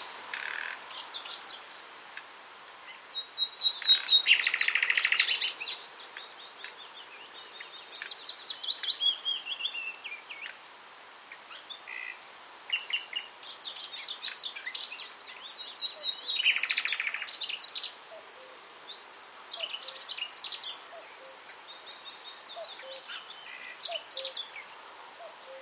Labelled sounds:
Common Nightingale (Luscinia megarhynchos)
- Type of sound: song